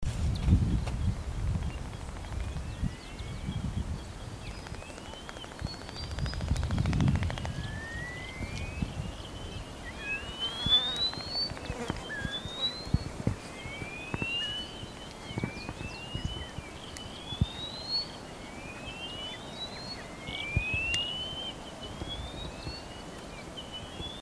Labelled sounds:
Collared Lark (Mirafra collaris)
- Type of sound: song
- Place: Garissa-Madogashi Road, Kenya
- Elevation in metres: 200
- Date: 2011-10-16